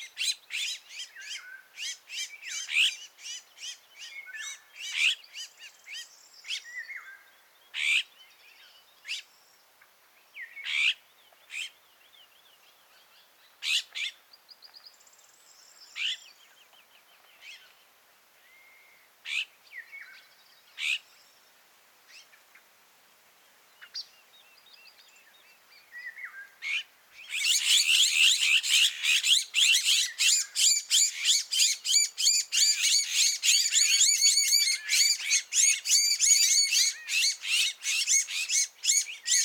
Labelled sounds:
Iberian Magpie (Cyanopica cooki)